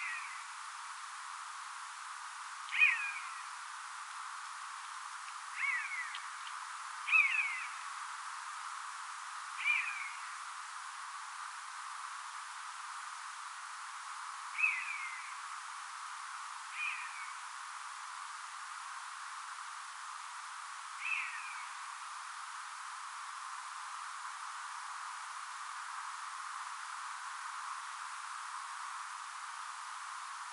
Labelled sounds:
Eurasian Jay (Garrulus glandarius)
- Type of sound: call